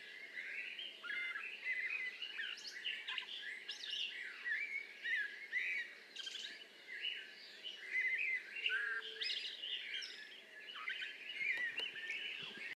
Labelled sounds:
Rufous-backed Thrush (Turdus rufopalliatus)
- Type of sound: song